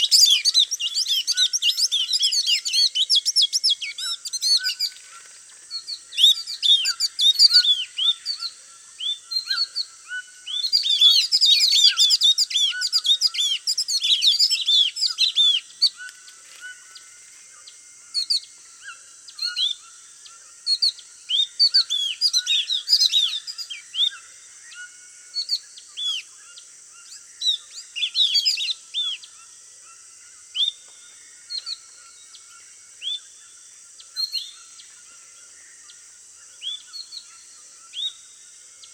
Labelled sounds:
Red-billed Pied Tanager (Lamprospiza melanoleuca)